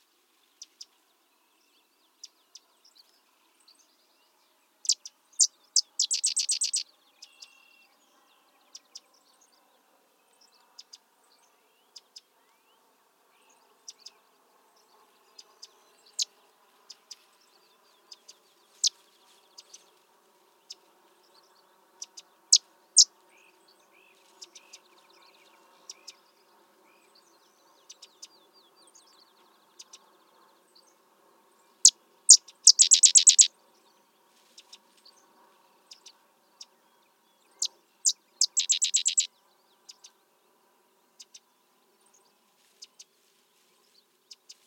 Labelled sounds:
Sedge Wren (Cistothorus stellaris)